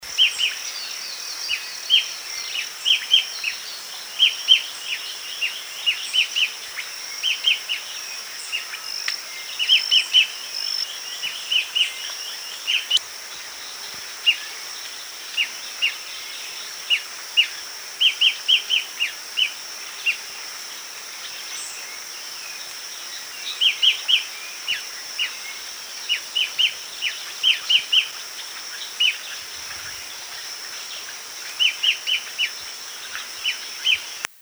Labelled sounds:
Ferruginous Antbird (Drymophila ferruginea)
- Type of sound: ST2 simple call
- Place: Ubatuba, SP. Corcovado, Brazil
- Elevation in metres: 20
- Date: 1996-11-16 07:35